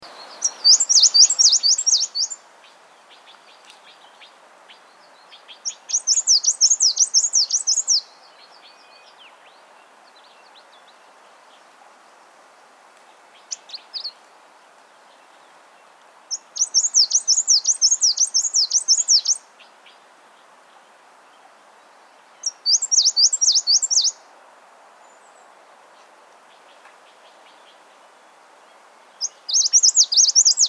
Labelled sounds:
Claudia's Leaf Warbler (Phylloscopus claudiae)
- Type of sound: song
- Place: Foping road tunnel area, Xian Shi, Shaanxi Sheng, China
- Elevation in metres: 2000
- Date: 2016-05-17 08:00